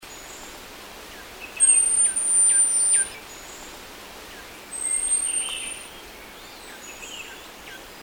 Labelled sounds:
Timor Stubtail (Urosphena subulata)
- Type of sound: song
- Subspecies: subulata
- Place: camplong Timor, Indonesia
- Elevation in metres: 110
- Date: 2015-06-20 08:30